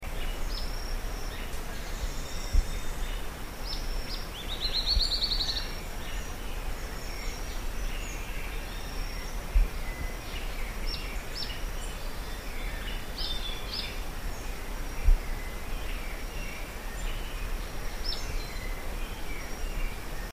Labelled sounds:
Grey Elaenia (Myiopagis caniceps)
- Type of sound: call, song
- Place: Lajeado Grande, Alpestre, Rio Grande do Sul, Brazil
- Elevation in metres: 275
- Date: 2008-09-27